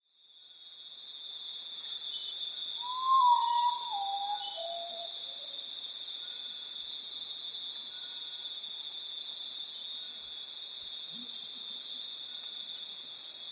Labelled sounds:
Common Potoo (Nyctibius griseus)
- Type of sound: song
- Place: Roura, Crique Saint-Georges, French Guiana
- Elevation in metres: 10
- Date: 2019-06-16 21:30
- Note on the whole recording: Near a small river, flooded forest